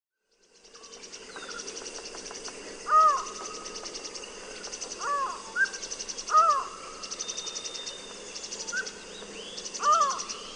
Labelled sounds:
Congo Serpent Eagle (Circaetus spectabilis)
- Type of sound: call
- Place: Kakum National Park, Ghana
- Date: 2022-03-22 08:00